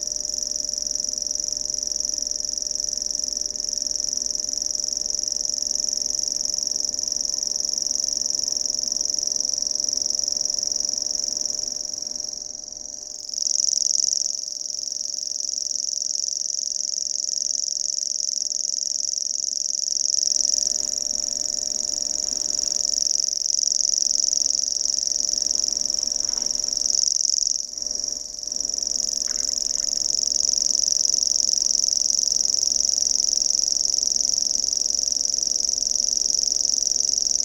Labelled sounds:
Common Grasshopper Warbler (Locustella naevia)
- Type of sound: song